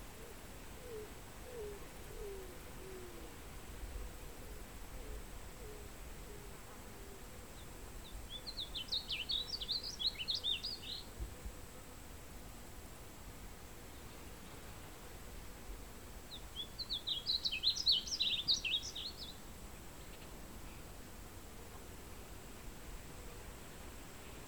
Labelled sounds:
Warbling Vireo (Vireo gilvus)
- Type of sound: song